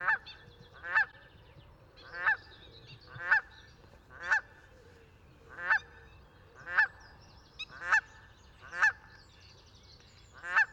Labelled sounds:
Canada Goose (Branta canadensis)
- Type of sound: call
- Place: Petit-Mars, Loire-Atlantique, Pays de la Loire, France
- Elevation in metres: 10
- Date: 2022-04-30 07:05